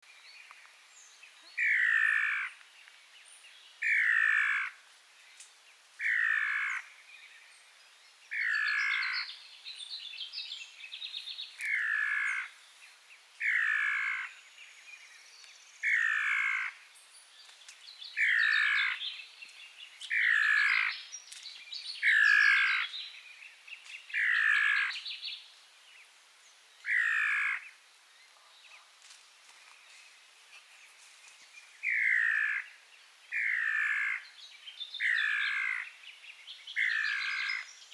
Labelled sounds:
Giant Antshrike (Batara cinerea)
- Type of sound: call
- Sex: female
- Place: Ledesma, Jujuy, Argentina
- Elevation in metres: 1000
- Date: 2017-09-23 07:30
- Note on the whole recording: Female Giant Antshrike in bush 5 to 6 meters away, moving through bushes, flying to nearby tree, climbing up tree to about 10 meters high before flying off